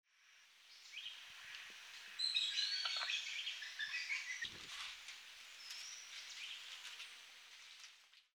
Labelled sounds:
Yellow-crested Manakin (Heterocercus flavivertex)
- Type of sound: call, song
- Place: Caracaraí, Roraima, Brazil
- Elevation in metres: 50
- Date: 2022-01-10 10:38